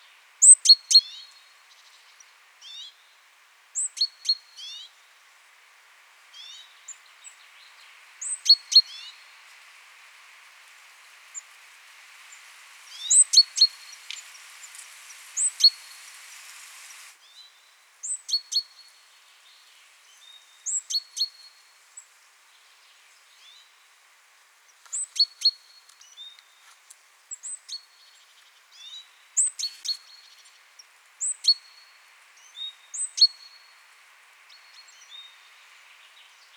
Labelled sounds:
Eurasian Siskin (Spinus spinus)
- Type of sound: call
- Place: Włodawa, włodawski, lubelskie, Poland
- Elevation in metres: 170
- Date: 2019-03-19 09:00